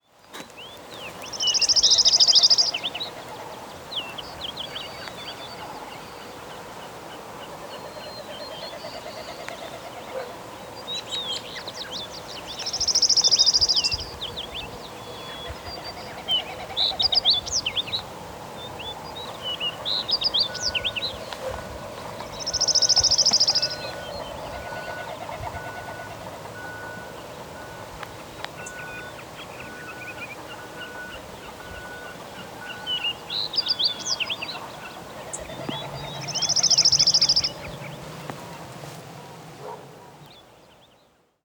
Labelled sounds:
Orange-crowned Warbler (Leiothlypis celata)
- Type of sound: song
- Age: adult
- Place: Nome, Nome Census Area, Alaska, United States
- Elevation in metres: 40
- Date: 2023-06-04 09:00
- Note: natural vocalization from a bird on a short bush